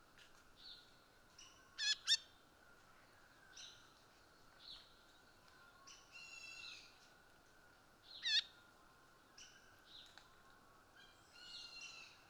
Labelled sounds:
Black Bulbul (Hypsipetes leucocephalus)